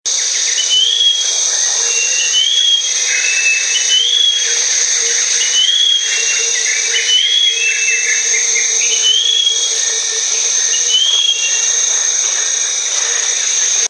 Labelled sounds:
Forest Robin (Stiphrornis erythrothorax)
- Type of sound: call, song
- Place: Rhoko Forest (Cercopan), Iko Esai, Cross River., Nigeria
- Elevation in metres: 150
- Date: 2015-04-04 08:10
- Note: Same bird as XC241442